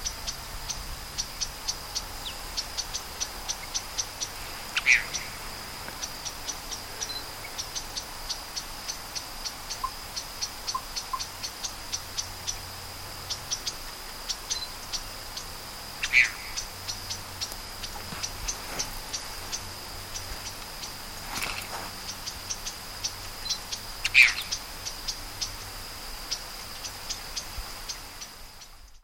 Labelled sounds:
Cassin's Kingbird (Tyrannus vociferans)
- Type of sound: call